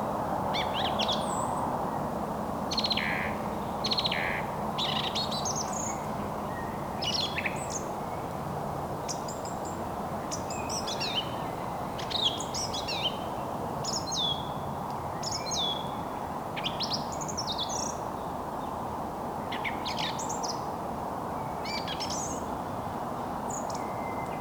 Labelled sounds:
Song Thrush (Turdus philomelos)
- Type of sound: song